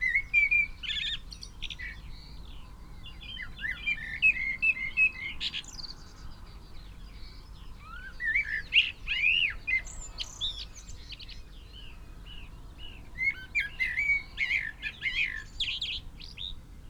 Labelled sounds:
Common Blackbird (Turdus merula)